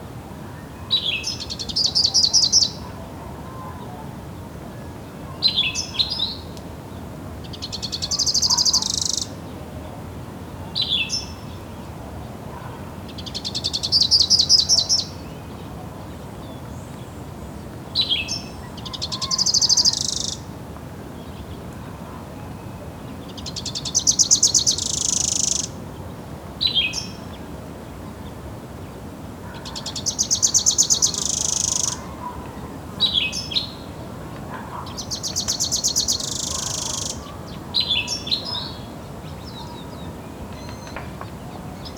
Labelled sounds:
Rufous-capped Warbler (Basileuterus rufifrons)
- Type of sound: song
- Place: Parque Estatal Cerro Punhuato, Mexico
- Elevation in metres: 2200
- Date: 2012-06-02 12:00